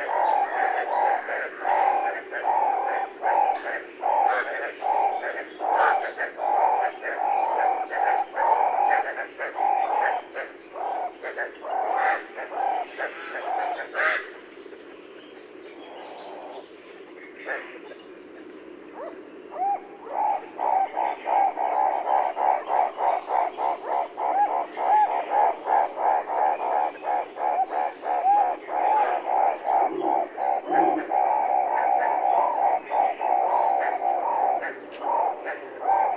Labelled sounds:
Guinea Turaco (Tauraco persa)